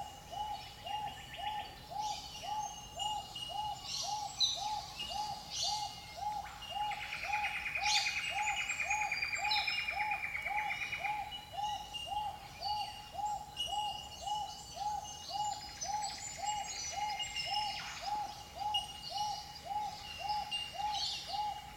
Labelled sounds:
Wonga Pigeon (Leucosarcia melanoleuca)